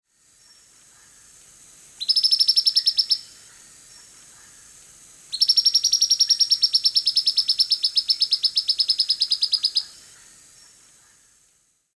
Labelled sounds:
Blue-crowned Manakin (Lepidothrix coronata)
- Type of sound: alarm call
- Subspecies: minuscula
- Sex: female
- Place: Esmeraldas: Playa de Oro, village and vicinity, Río Santiago, Ecuador
- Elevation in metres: 60
- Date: 1996-06-20